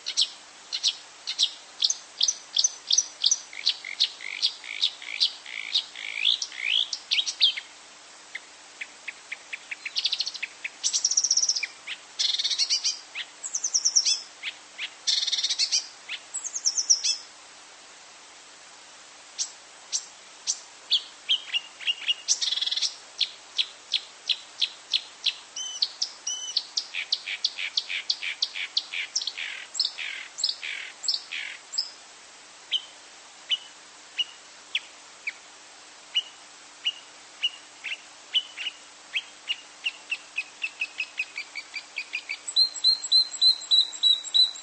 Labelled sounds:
Marsh Warbler (Acrocephalus palustris)
- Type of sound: song